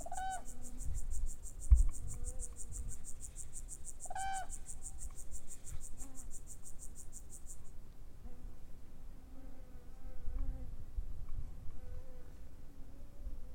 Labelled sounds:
Common Crane (Grus grus)
- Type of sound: call